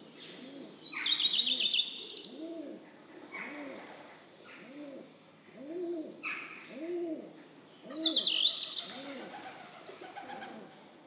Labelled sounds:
Common Redstart (Phoenicurus phoenicurus)